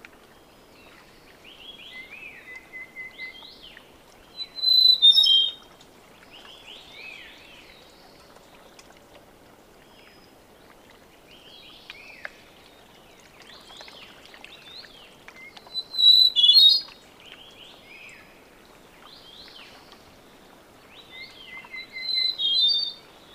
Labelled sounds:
White-tailed Robin (Myiomela leucura)
- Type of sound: song